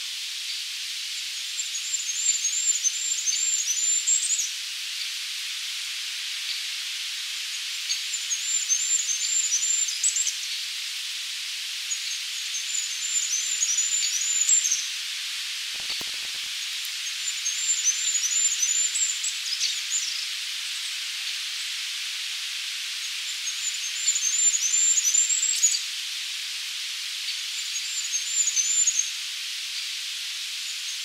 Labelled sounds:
Goldcrest (Regulus regulus)
- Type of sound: song